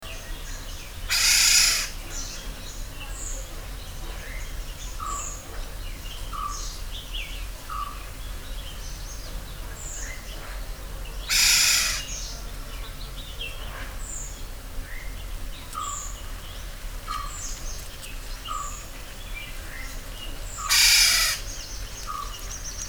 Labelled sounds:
Indian Golden Oriole (Oriolus kundoo)
- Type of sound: call, song
- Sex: female
- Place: Aldona, North Goa, Goa, India
- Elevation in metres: 07
- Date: 2013-02-18 10:46